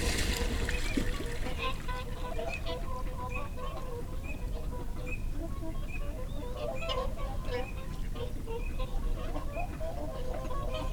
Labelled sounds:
Whooper Swan (Cygnus cygnus)